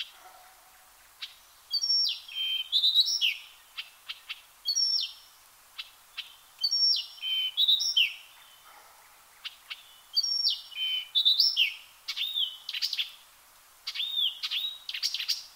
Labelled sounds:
Blyth's Reed Warbler (Acrocephalus dumetorum)